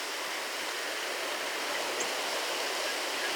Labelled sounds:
Little Bunting (Emberiza pusilla)
- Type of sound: call, flight call
- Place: Ouessant, Finistère, Bretagne, France
- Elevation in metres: 10
- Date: 2017-11-01 13:00